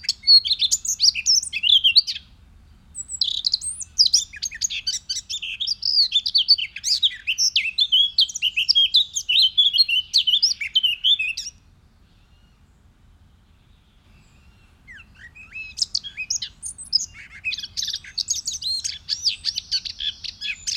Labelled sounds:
Eurasian Blackcap (Sylvia atricapilla)
- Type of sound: song